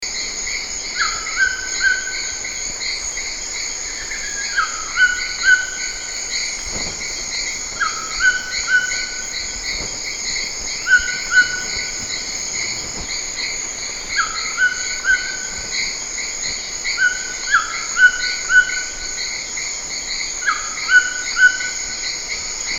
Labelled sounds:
White-throated Toucan (Ramphastos tucanus)
- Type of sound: song
- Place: Pacajá, Pacajá, Pará, Brazil
- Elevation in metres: 110
- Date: 2015-01-28 08:00